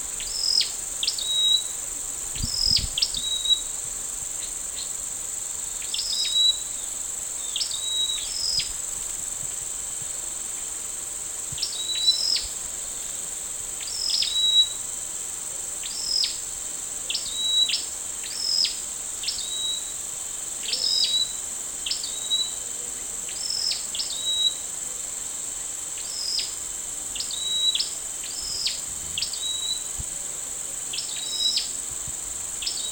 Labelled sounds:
Ashy Tailorbird (Orthotomus ruficeps)